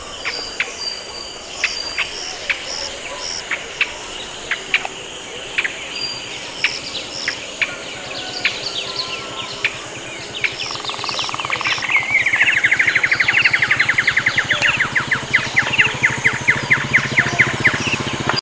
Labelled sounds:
Brown-crowned Tchagra (Tchagra australis)